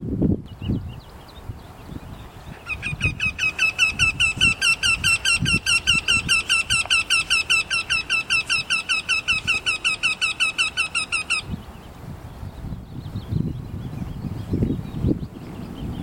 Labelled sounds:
Eurasian Wryneck (Jynx torquilla)
- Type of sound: song
- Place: Heide (near Dallgow-Döberitz), Brandenburg, Germany
- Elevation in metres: 40
- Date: 2013-04-22 09:30